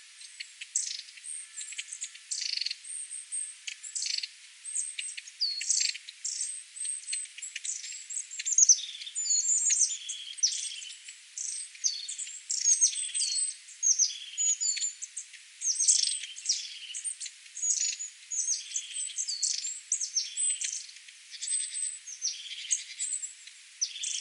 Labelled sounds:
Long-tailed Tit (Aegithalos caudatus)